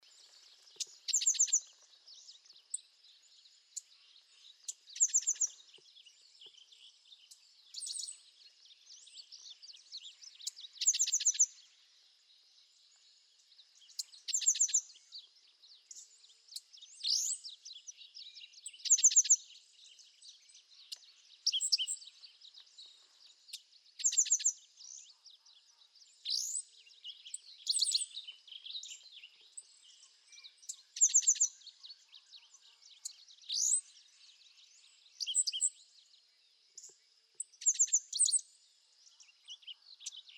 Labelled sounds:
Five-striped Sparrow (Amphispizopsis quinquestriata)
- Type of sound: song
- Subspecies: septentrionalis
- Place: Road to Santa Rosa at km 243 on Hwy 16, Sonora, Mexico
- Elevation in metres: 700
- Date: 2018-07-31 05:56
- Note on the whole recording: different from any recorded two days earlier; singing from an exposed perch high on an acacia in light rain